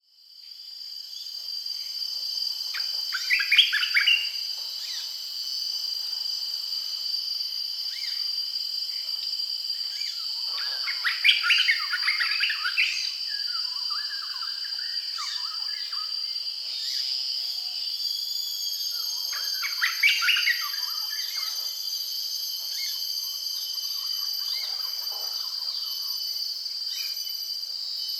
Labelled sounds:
Olive-winged Bulbul (Pycnonotus plumosus)
- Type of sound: song
- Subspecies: plumosus
- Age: adult
- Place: Pulau Ubin, near Noordin, Singapore
- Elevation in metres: 20
- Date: 2021-08-07 10:00